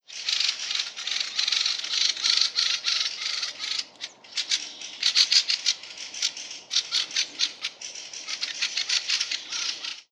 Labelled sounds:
Fieldfare (Turdus pilaris)
- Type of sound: alarm call
- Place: Umeå stad, Västerbottens län, Sweden
- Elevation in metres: 10
- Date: 2021-05-22 19:00